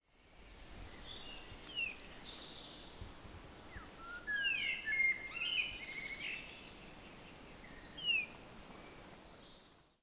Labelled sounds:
Azores Bullfinch (Pyrrhula murina)
- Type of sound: call
- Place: Azores, Portugal
- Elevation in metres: 650
- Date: 2015-07-05 12:00